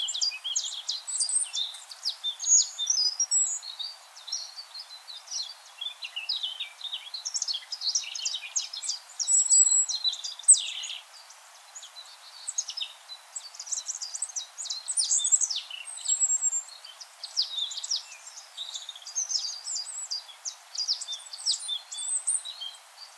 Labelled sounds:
European Robin (Erithacus rubecula)